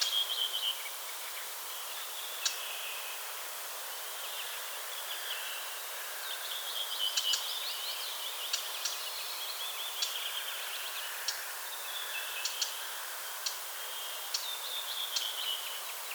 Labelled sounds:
Sedge Warbler (Acrocephalus schoenobaenus)